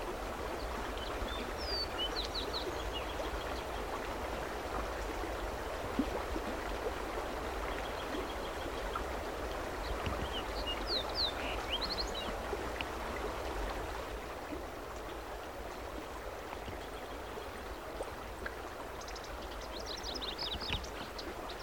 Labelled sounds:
Song Sparrow (Melospiza melodia)